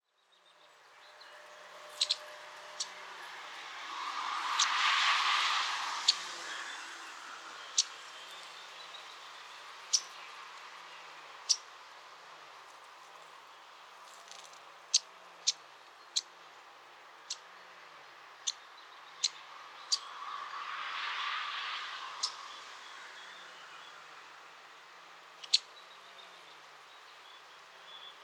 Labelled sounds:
Cetti's Warbler (Cettia cetti)
- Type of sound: alarm call, song
- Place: Limoges, Haute-Vienne, Nouvelle-Aquitaine, France
- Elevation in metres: 320
- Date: 2020-06-18 14:45
- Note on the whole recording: song + alarm call